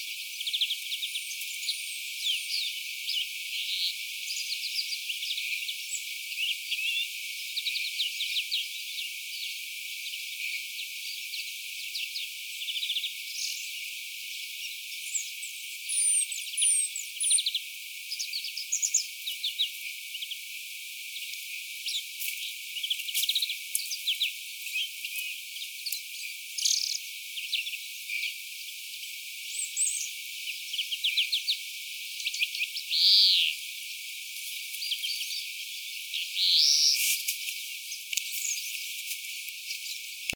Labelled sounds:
European Greenfinch (Chloris chloris)
- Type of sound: song